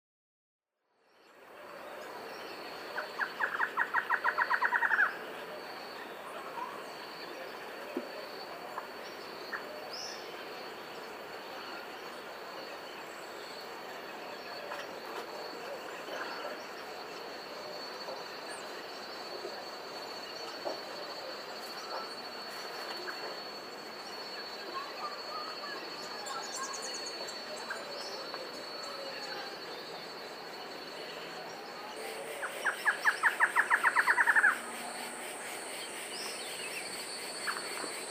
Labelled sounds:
Bar-crested Antshrike (Thamnophilus multistriatus)
- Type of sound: song
- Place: Reserva Natural Gaia, Ibagué, Tolima, Colombia
- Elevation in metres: 1400
- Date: 2017-08-16 15:00